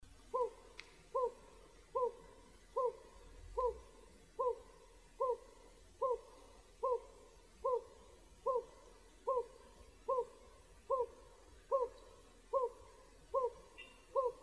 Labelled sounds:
Pallid Scops Owl (Otus brucei)
- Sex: male
- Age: adult
- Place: Feriz, Birjand, South Khorasan Province, Iran
- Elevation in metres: 1900
- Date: 2022-03-10 21:00
- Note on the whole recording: The recording is modified by the Adobe Audition Denoise process. The bird was just 4-5 meters away from the recording device